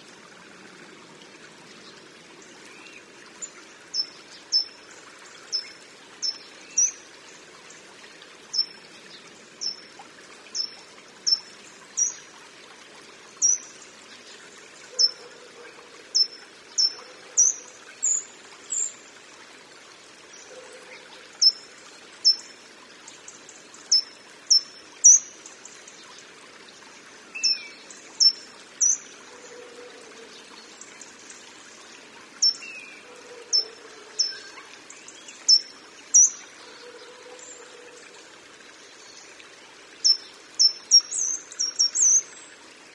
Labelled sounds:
Short-toed Treecreeper (Certhia brachydactyla)
- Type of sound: call